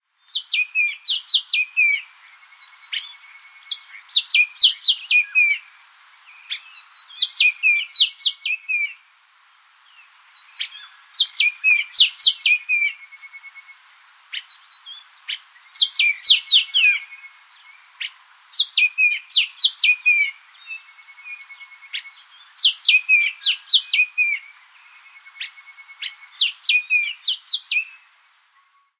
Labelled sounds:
White-browed Scrub Robin (Cercotrichas leucophrys)
- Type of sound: song
- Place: Bathurst District, Eastern Cape, South Africa
- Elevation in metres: 70
- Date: 2016-08-27 07:47